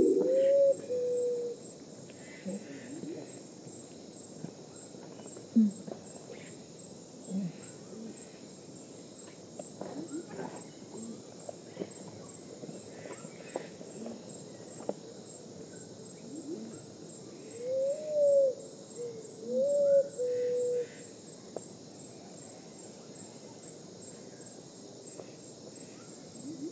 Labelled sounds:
Pied Cuckoo-Dove (Reinwardtoena browni)
- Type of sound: song